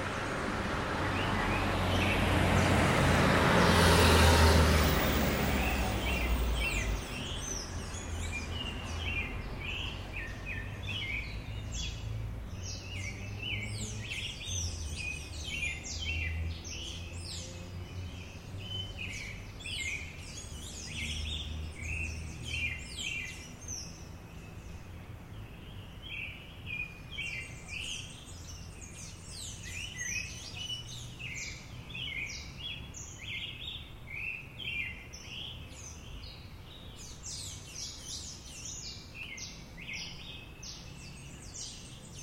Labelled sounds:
Black-billed Thrush (Turdus ignobilis)
- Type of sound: dawn song